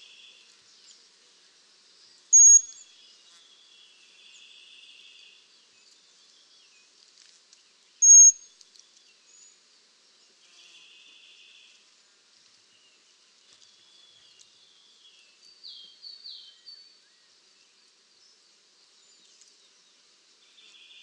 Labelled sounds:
Bar-tailed Treecreeper (Certhia himalayana)
- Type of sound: call